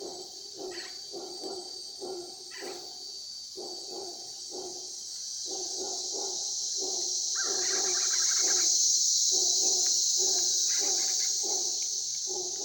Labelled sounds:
Black-crowned Antshrike (Thamnophilus atrinucha)
- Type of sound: call
- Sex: male
- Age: adult, juvenile
- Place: Pipeline Road, Soberania National Park, Panama
- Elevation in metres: 70
- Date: 2020-06-02 09:35
- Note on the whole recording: A light brown juvenile voiced its simpler call (e.g. 0:00) and an adult male voiced its longer call (e.g., 0:06) as they moved around on branches about 1 to 2 m from one another. Insects and a howler monkey also were calling